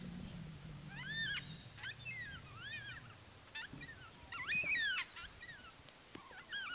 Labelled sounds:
Baudin's Black Cockatoo (Zanda baudinii)
- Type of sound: flight call
- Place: Kalgan River Caravan Park and Chalets (near Kalgan), City of Albany, Western Australia, Australia
- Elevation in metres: 10
- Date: 2024-01-25 07:30